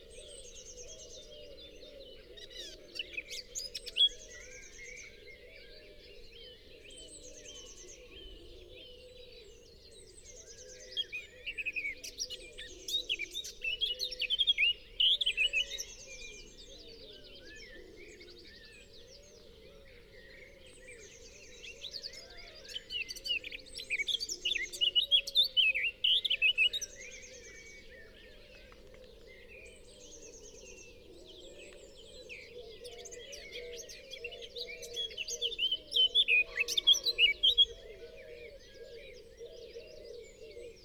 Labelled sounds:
Eurasian Blackcap (Sylvia atricapilla)
- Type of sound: song
- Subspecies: atricapilla
- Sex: male
- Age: adult
- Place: Great Britain (near Helperthorpe), North Yorkshire, England, United Kingdom
- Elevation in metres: 80
- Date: 2020-05-06 05:11